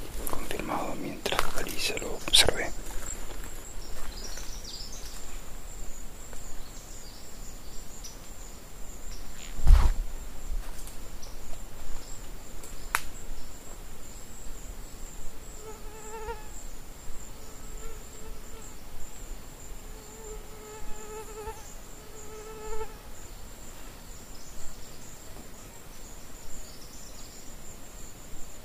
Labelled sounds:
Sick's Swift (Chaetura meridionalis)
- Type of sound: song